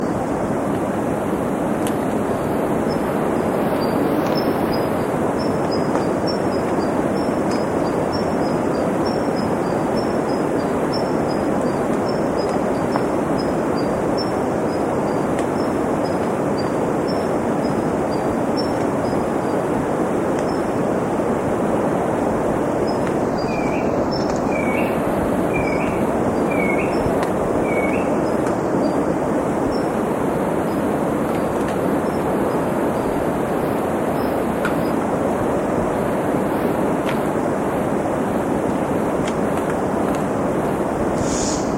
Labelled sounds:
Friendly Fantail (Rhipidura albolimbata)
- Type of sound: song
- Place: Tembagapura, Freeport, Papua, Indonesia
- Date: 2002-04-14 09:07